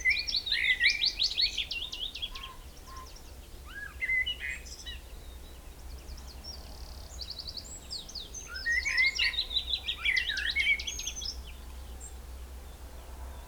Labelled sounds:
Common Blackbird (Turdus merula)
- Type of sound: song